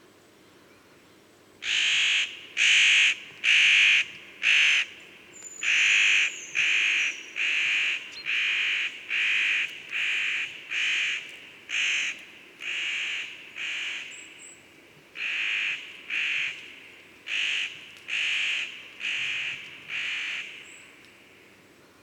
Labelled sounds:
Spotted Nutcracker (Nucifraga caryocatactes)
- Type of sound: call
- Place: Kurmenes pagasts, Latvia
- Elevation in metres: 50
- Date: 2007-09-30 08:35